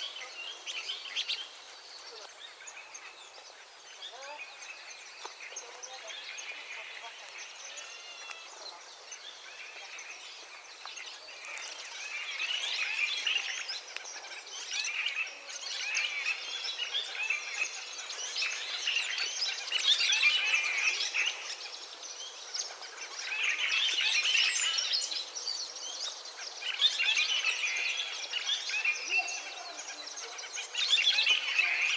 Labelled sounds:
Reunion Bulbul (Hypsipetes borbonicus)